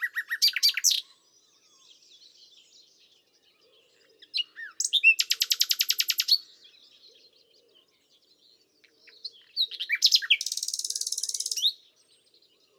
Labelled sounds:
Common Nightingale (Luscinia megarhynchos)
- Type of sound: song